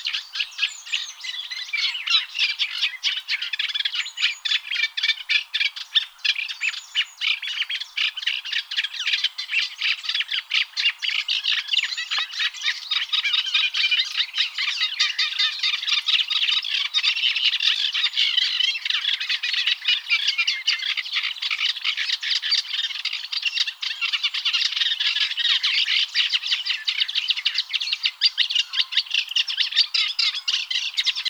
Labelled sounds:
Eurasian Reed Warbler (Acrocephalus scirpaceus)
- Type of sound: song